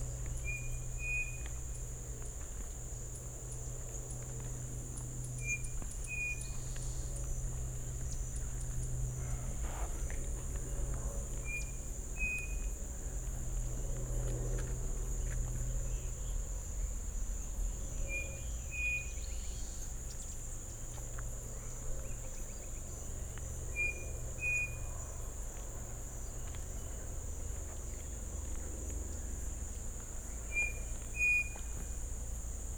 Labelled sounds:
Striped Cuckoo (Tapera naevia)
- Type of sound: song
- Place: San Francisco Nature Reserve, Torti, Panama
- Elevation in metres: 320
- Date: 2017-02-21 18:09